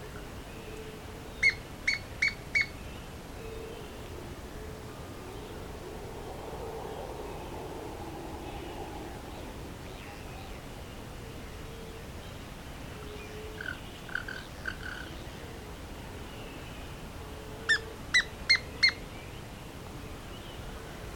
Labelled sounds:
Black-throated Tody-Tyrant (Hemitriccus granadensis)
- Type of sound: song